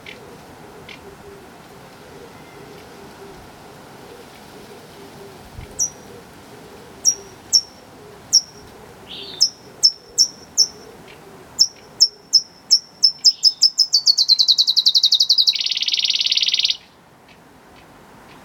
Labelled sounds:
Knysna Warbler (Bradypterus sylvaticus)